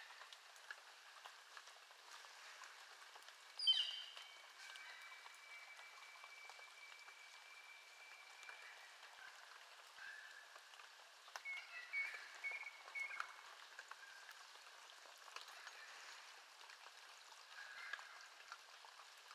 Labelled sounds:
Eared Quetzal (Euptilotis neoxenus)
- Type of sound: song